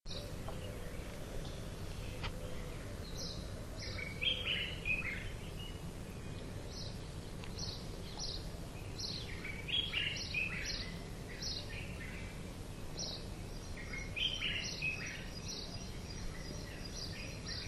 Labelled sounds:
White-spectacled Bulbul (Pycnonotus xanthopygos)
- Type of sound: song
- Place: Herzliya Pituach, Israel
- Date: 2011-04-18 7:35